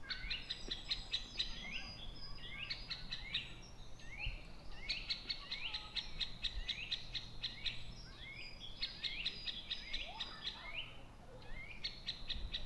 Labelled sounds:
Middle Spotted Woodpecker (Dendrocoptes medius)
- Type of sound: call
- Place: Berlin, Berlin, Germany
- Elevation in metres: 40
- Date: 2021-03-02 16:30